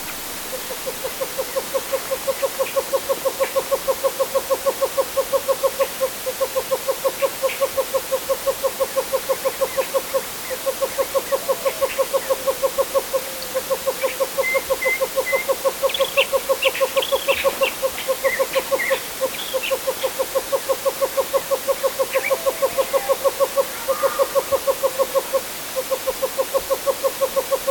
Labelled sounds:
Western Screech Owl (Megascops kennicottii)
- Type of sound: call, song
- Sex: female, male
- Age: adult
- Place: Rubio Canyon, Altadena, San Gabriel Mountains, Los Angeles County, California, United States
- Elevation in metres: 550
- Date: 2020-03-31 19:27
- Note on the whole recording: Lengthy, monotonous, male courtship calls. Occasional female bouncing ball calls. Recorded at dusk in a deep canyon with canyon live oak, California Bay, bigleaf maple, and chaparral. Only about 100 meters from some houses with occasional human voices. Equipment: Olympus LS-10S and a Sennheiser ME67. Edits: trimmed and normalized to -3 dB